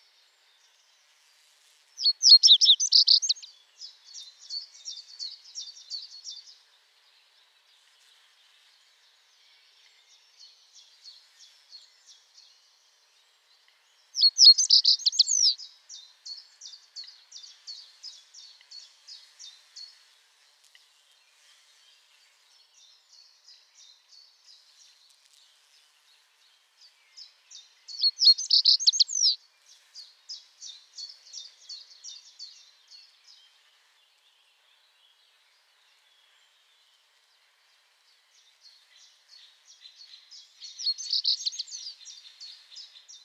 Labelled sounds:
Common Reed Bunting (Emberiza schoeniclus)
- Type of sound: song